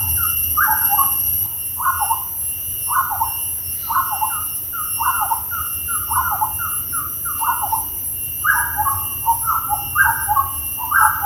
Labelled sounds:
Large Scimitar Babbler (Erythrogenys hypoleucos)